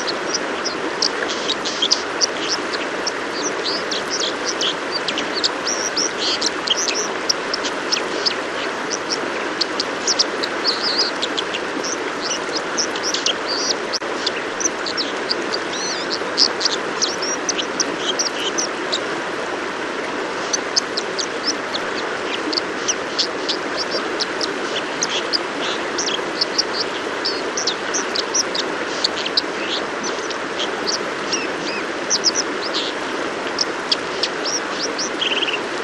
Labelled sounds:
White-throated Dipper (Cinclus cinclus)